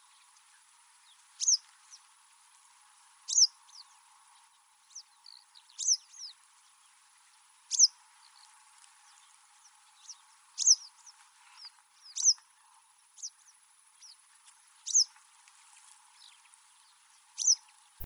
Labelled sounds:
Western Yellow Wagtail (Motacilla flava)
- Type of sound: alarm call